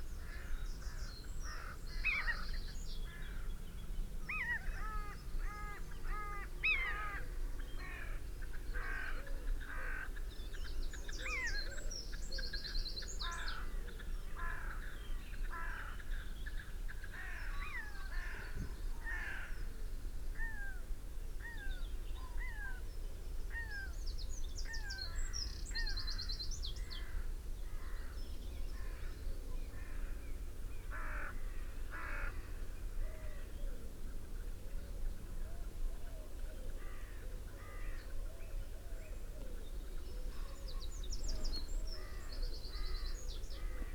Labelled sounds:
Common Buzzard (Buteo buteo)
- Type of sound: flight call